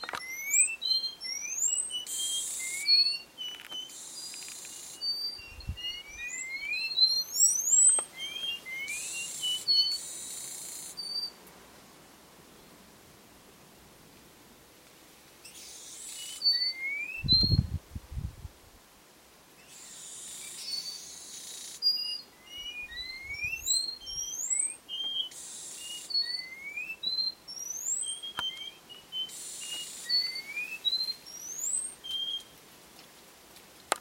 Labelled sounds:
Dark-backed Weaver (Ploceus bicolor)
- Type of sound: song
- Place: Port Alfred (near Bathurst), Western District, Eastern Cape, South Africa
- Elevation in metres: 70
- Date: 2014-08-14 10:00
- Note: Bird calling from large tree in a forest